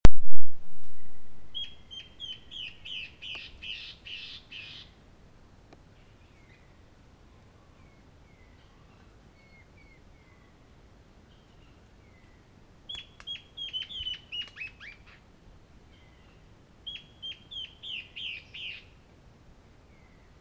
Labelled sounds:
Peruvian Warbling Antbird (Hypocnemis peruviana)
- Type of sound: song
- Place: Peru
- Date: 2009-07-27